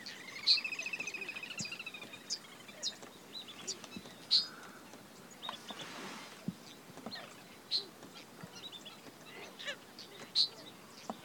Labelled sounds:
Little Grebe (Tachybaptus ruficollis)
- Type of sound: call